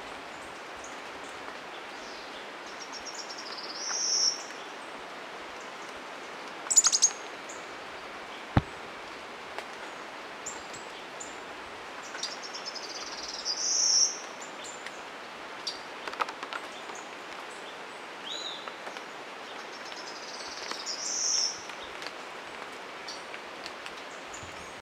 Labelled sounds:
Roraiman Warbler (Myiothlypis roraimae)
- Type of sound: call